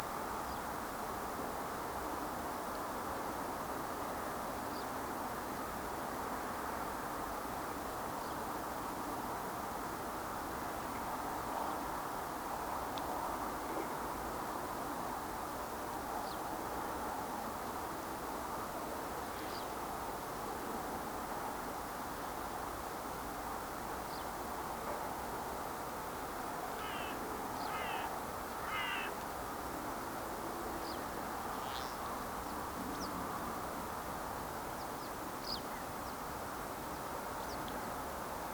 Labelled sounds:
Tawny Pipit (Anthus campestris)
- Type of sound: flight call
- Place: Davron, Yvelines, Île-de-France, France
- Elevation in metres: 110
- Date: 2021-09-03 07:00